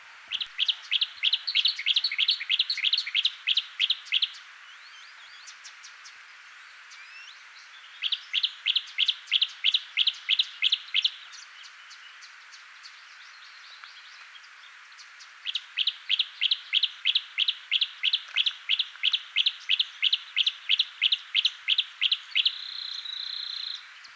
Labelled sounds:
Grey Apalis (Apalis cinerea)
- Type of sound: alarm call, song
- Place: North Kinangop (near Ndunyu Njeru), North Kinangop, Nyandarua County, Kenya
- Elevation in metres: 2700
- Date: 2022-04-11 08:30
- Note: song, in first strophe as a duet, in background alarm call of Eastern Double-collared Sunbird and strophe of Chestnut-throated Apalis in the end